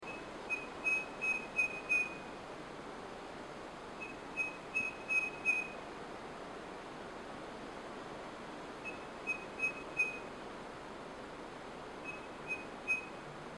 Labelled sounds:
Eastern Yellow Robin (Eopsaltria australis)
- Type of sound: call
- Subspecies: chrysorrhos
- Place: O'Reilly, Scenic Rim Regional, Queensland, Australia
- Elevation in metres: 1000
- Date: 2016-12-23 13:00
- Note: A bird calling from rainforest beside a path